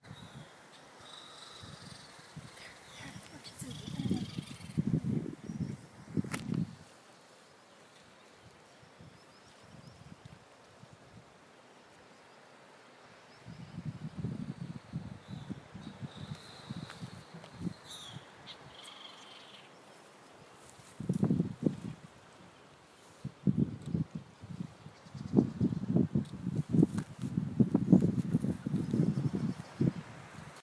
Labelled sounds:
Tropical Shearwater (Puffinus bailloni)
- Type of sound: nocturnal flight call
- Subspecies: bailloni
- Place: Christmas Island, Australia
- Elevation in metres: 3
- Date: 2019-10-21 18:00